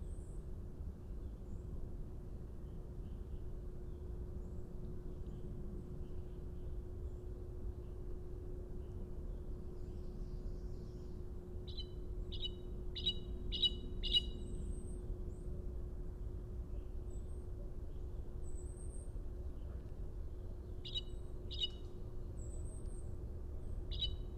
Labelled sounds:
Brown-backed Solitaire (Myadestes occidentalis)
- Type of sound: song